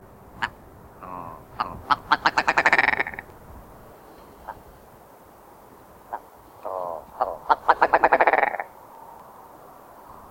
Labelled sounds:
Willow Ptarmigan (Lagopus lagopus)
- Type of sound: song
- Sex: male
- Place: Kiilopää, Saariselkä, Inari, Lapland, Finland
- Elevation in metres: 300
- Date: 2012-06-03 07:00